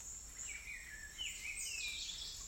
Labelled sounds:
Slate-colored Grosbeak (Saltator grossus)
- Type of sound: song
- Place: Limbo Plot, Pipeline Road, Panama
- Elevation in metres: 160
- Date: 2021-05-08 07:30